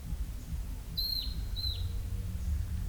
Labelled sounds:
Rufous Casiornis (Casiornis rufus)
- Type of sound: song
- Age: adult
- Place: Hidrolândia, Mata do bacuri - Goiás, Brazil
- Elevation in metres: 750
- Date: 2023-06-18 6:46
- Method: in the hand